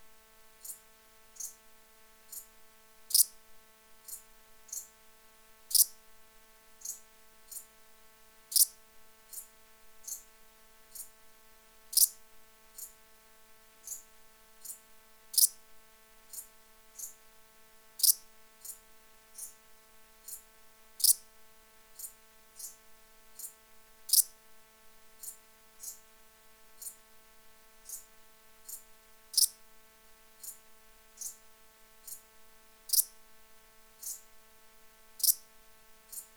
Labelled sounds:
Psorodonotus specularis